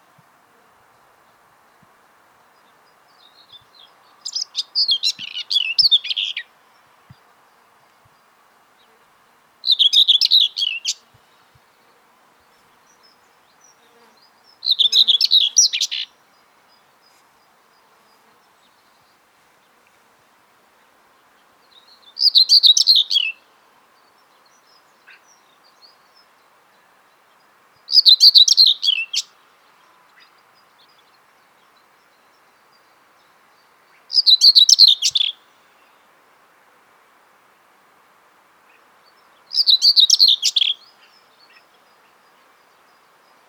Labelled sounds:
Common Whitethroat (Curruca communis)
- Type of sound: song